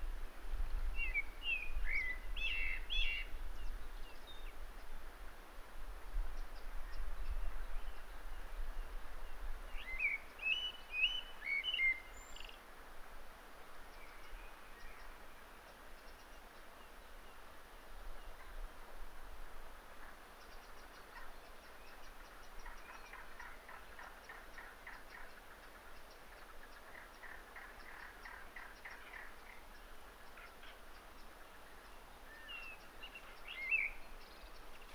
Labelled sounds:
Common Blackbird (Turdus merula)
- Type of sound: song